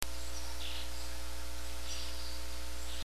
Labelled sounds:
Grey-breasted Martin (Progne chalybea)
- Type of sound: call
- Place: Bairro do Tirol, Natal, Rio Grande do Norte, Brazil
- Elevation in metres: 0